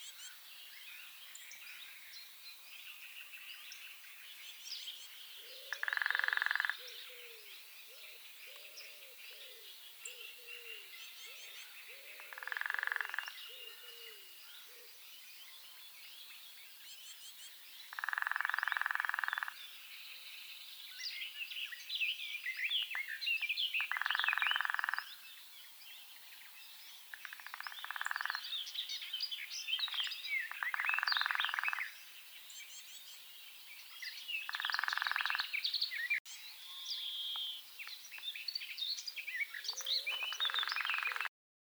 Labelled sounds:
Lesser Spotted Woodpecker (Dryobates minor)
- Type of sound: drumming